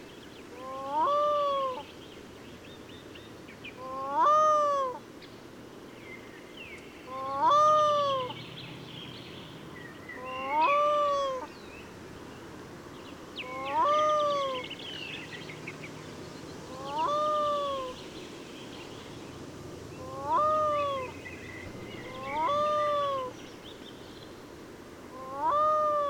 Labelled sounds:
Black-throated Loon (Gavia arctica)
- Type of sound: alarm call